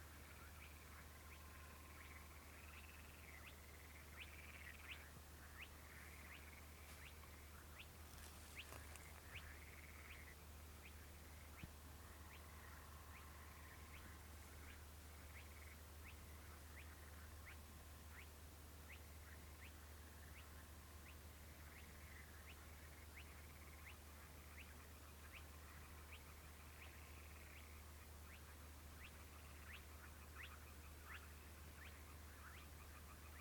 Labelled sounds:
Spotted Crake (Porzana porzana)
- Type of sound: song